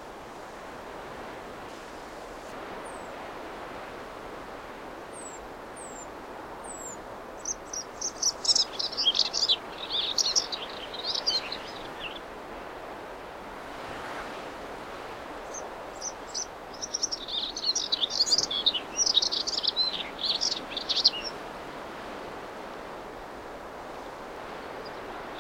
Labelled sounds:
Melodious Warbler (Hippolais polyglotta)
- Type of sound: song